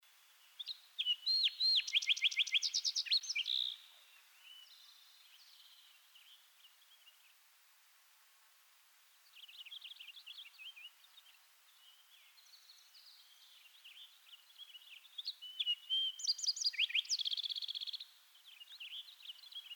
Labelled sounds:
Thick-billed Fox Sparrow (Passerella megarhyncha)
- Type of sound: song
- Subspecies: stephensi
- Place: Bluff Lake, San Bernardino Mountains, San Bernardino, California, United States
- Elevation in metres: 2300
- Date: 2001-05-22 18:30
- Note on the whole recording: two recordings combined